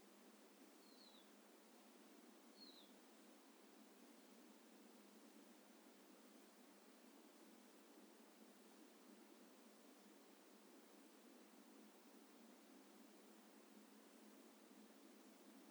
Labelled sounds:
Eurasian Siskin (Spinus spinus)
- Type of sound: call, flight call
- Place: Bobingen / Schwettinger -in Bayern, Germany
- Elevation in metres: 516
- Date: 2020-11-21